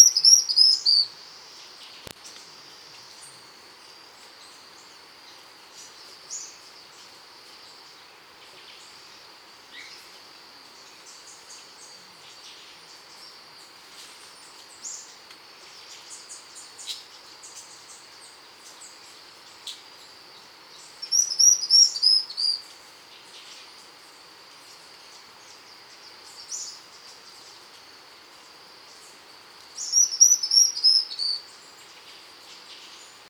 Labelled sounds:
Squamate Antbird (Myrmoderus squamosus)
- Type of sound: song